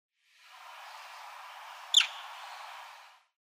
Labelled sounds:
Roseate Tern (Sterna dougallii)
- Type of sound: flight call
- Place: Marathon, Monroe, Florida, United States
- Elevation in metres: 0
- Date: 2013-06-12 08:49